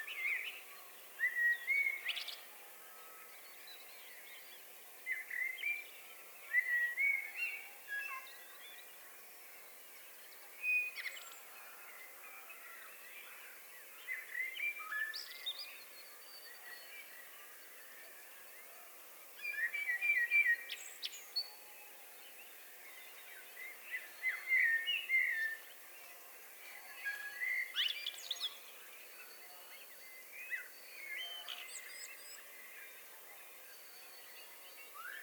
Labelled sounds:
Common Blackbird (Turdus merula)